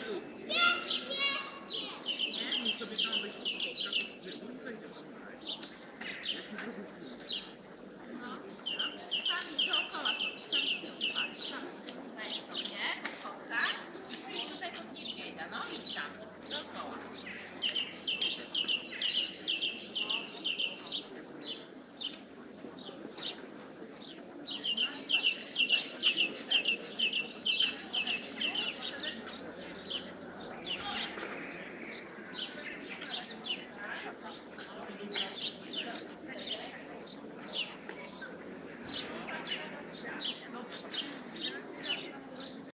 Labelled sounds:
Great Tit (Parus major)
- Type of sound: song